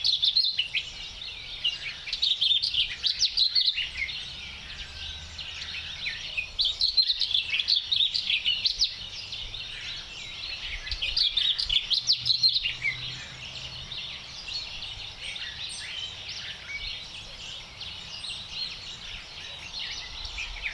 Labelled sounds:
Orange River White-eye (Zosterops pallidus)
- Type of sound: song